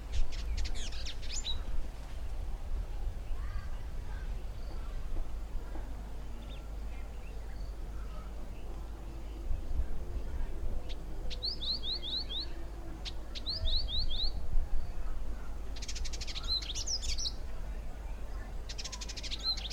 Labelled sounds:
Village Indigobird (Vidua chalybeata)